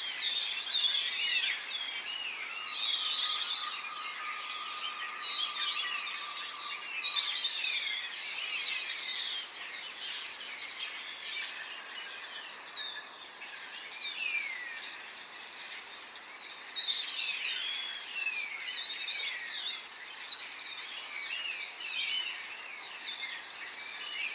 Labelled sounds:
Spotless Starling (Sturnus unicolor)
- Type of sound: song